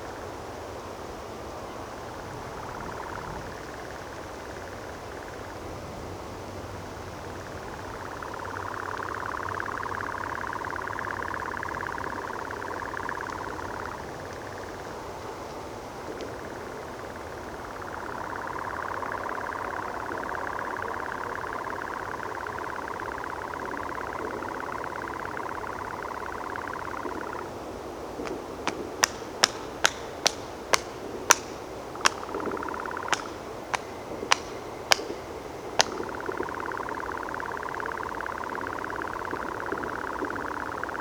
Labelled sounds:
European Nightjar (Caprimulgus europaeus)